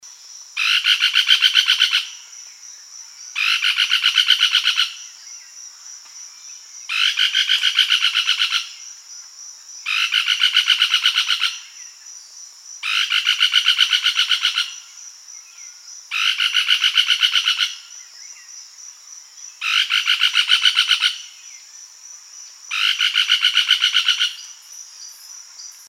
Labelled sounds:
Para Foliage-gleaner (Automolus paraensis)
- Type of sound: song
- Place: Serra dos Carajás, PA, Brazil
- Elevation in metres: 230
- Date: 2006-01-19 09:15
- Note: Response to playback of XC5032